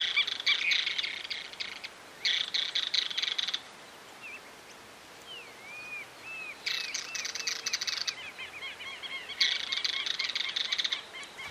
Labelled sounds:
Chotoy Spinetail (Schoeniophylax phryganophilus)
- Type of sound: song
- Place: Candiota, Rio Grande do Sul, Brazil
- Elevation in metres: 130
- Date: 2014-05-26 08:30